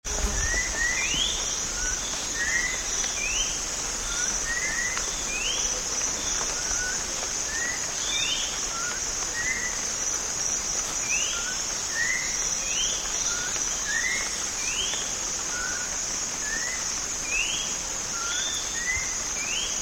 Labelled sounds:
Orange-backed Troupial (Icterus croconotus)
- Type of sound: call, song
- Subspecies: croconotus
- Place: ExploNapo, Peru
- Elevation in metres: 110
- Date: 2008-11-28 10:00